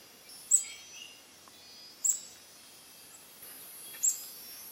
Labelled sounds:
Reddish Hermit (Phaethornis ruber)
- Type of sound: call
- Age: adult
- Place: Santa Carmem, Mato Grosso, Rio Azul, Brazil
- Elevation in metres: 320
- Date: 2022-09-23 16:39
- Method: in the hand